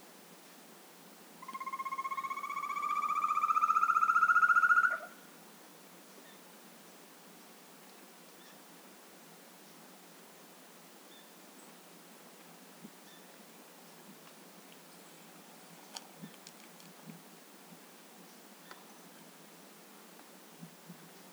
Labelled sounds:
Rufous-tailed Antthrush (Chamaeza ruficauda)
- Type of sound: song